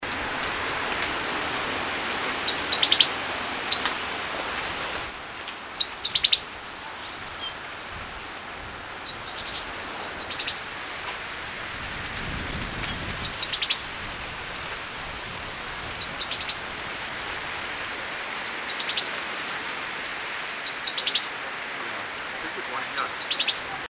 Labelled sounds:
Cabanis's Wren (Cantorchilus modestus)
- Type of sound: call
- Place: Costa Rica Tapanti National Park, Costa Rica
- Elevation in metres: 1200
- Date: 2012-06-29